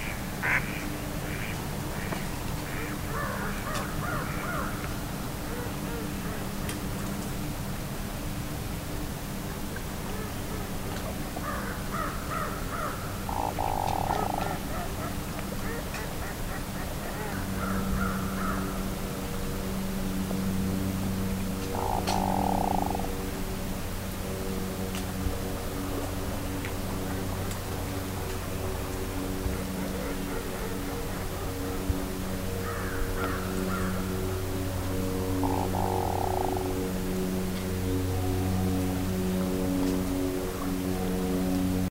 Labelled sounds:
Hooded Merganser (Lophodytes cucullatus)
- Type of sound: song